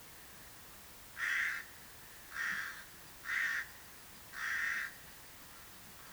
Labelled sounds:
Rook (Corvus frugilegus)
- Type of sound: call, flight call
- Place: Suedsee, Laupheim, Biberach, Tübingen, Baden-Württemberg, Germany
- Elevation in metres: 500
- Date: 2023-10-17 08:09